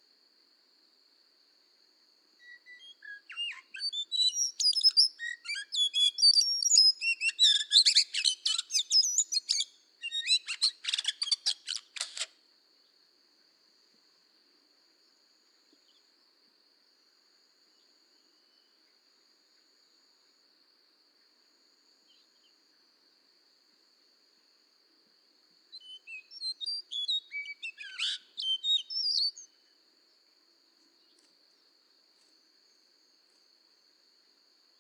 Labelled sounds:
Blue Whistling Thrush (Myophonus caeruleus)